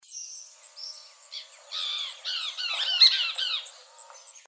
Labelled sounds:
Grey-capped Flycatcher (Myiozetetes granadensis)
- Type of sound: song, subsong
- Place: Finca San Jorge, Morelia/Caquetá, Colombia
- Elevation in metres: 240
- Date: 2020-07-05 10:00